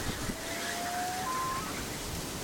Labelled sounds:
Common Loon (Gavia immer)
- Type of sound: song
- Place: Pleubian, Côtes-d'Armor, Bretagne, France
- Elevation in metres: 0
- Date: 2020-05-07 06:30